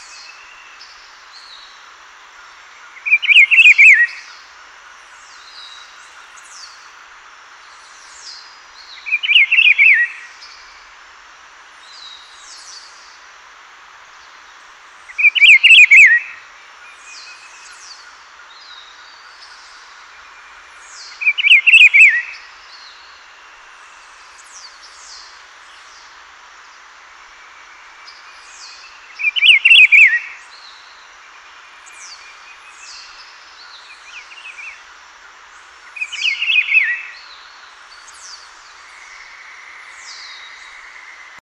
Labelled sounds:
Rufous-browed Peppershrike (Cyclarhis gujanensis)
- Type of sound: song